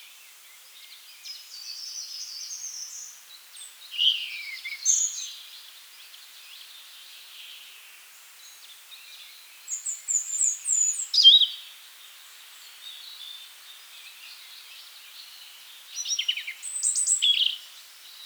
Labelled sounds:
European Robin (Erithacus rubecula)
- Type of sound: song